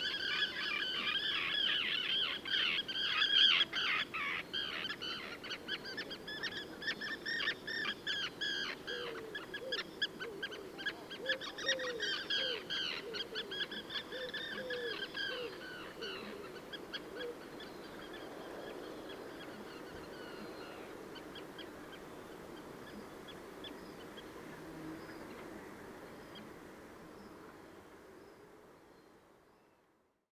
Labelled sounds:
Arctic Tern (Sterna paradisaea)